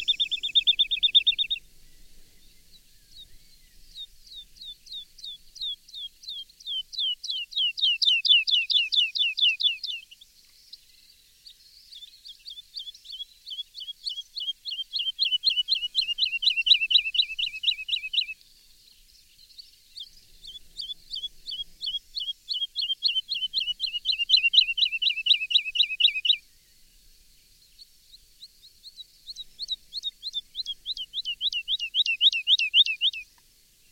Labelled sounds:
Woodlark (Lullula arborea)
- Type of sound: song